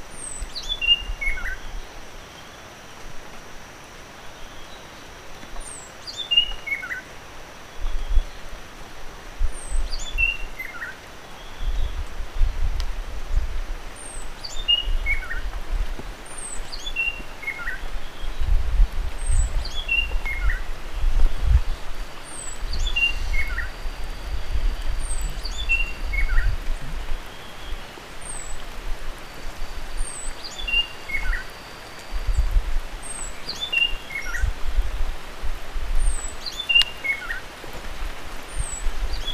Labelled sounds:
Grey-breasted Wood Wren (Henicorhina leucophrys)
- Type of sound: song